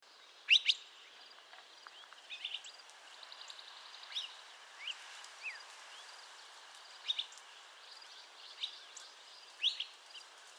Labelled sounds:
Curve-billed Thrasher (Toxostoma curvirostre)
- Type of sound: call
- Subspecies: celsum
- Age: adult
- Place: Portal, Arizona, United States
- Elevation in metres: 1400
- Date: 2022-07-22 05:01
- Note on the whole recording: some odd calls at the start like eastern celsum, but sounding at the time more like song phrases from a bird different from the loud calls that follow shortly